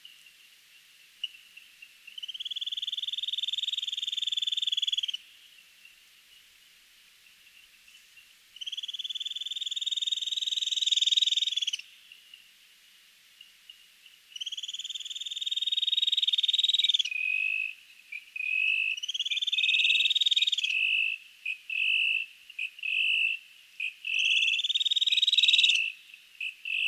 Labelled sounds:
Eye-ringed Thistletail (Asthenes palpebralis)
- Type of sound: song